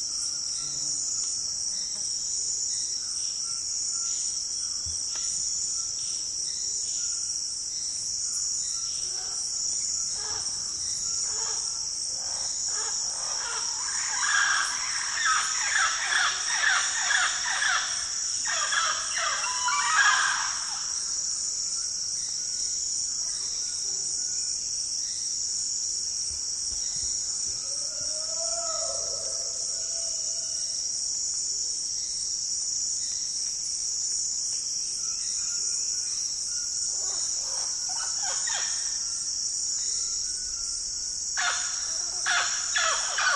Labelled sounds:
Southern Mealy Amazon (Amazona farinosa)